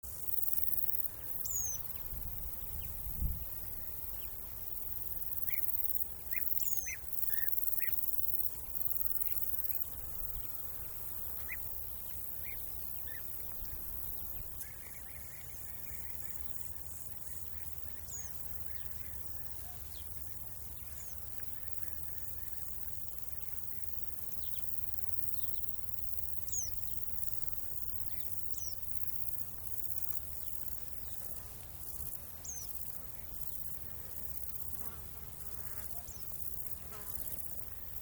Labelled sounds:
Red-throated Pipit (Anthus cervinus)
- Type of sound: flight call
- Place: Cheboksarskiy rayon, Chuvashia, Russian Federation
- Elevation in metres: 80
- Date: 2013-09-08 10:30